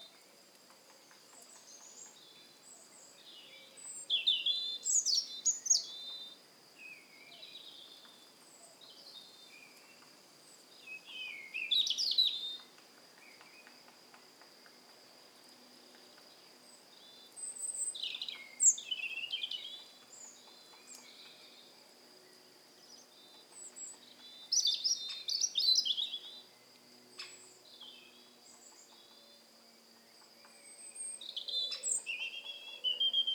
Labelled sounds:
European Robin (Erithacus rubecula)
- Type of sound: song